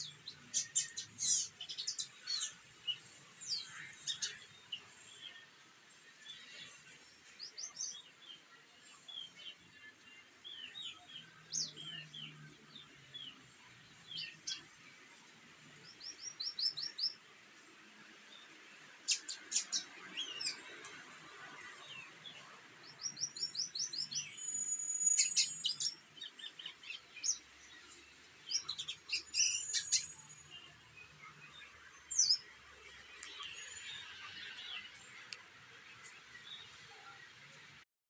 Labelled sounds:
Tropical Gnatcatcher (Polioptila plumbea)
- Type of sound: song
- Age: adult
- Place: Los Esteros (near Manta), Manta, Manabí, Ecuador
- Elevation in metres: 20
- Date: 2021-10-12 11:22